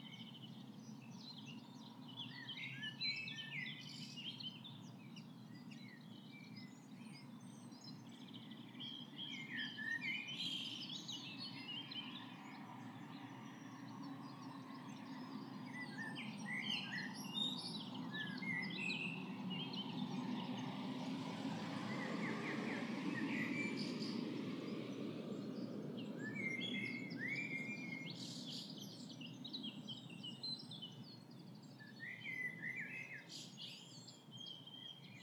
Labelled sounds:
Common Blackbird (Turdus merula)
- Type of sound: song